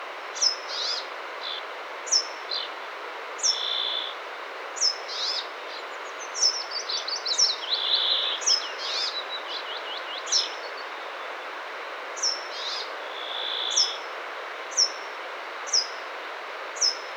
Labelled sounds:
Brambling (Fringilla montifringilla)
- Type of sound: call, song
- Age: adult
- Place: Straumsbukta, Norway
- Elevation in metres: 20
- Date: 2012-06-16 08:00